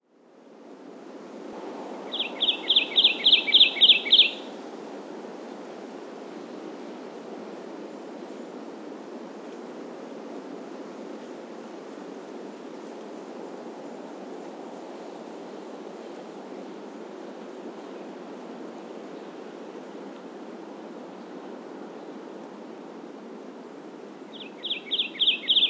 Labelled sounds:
Kentucky Warbler (Geothlypis formosa)
- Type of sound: song
- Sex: male
- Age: adult
- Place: Atascadero, Cerro Alto Campground, San Luis Obispo County, California, United States
- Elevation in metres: 300
- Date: 2020-05-29 17:44
- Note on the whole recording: Mixed Oak riparian habitat. Rare for California, this bird was singing from varied heights (up in the canopy, on branch close to tree about 3 meters from ground, and from the ground while foraging in deep cover). He stay out of sight until a fellow birder played a recording to draw him in. (Sennheiser ME62 omni mic, 24 inch Roché parabola, Marantz PMD 661)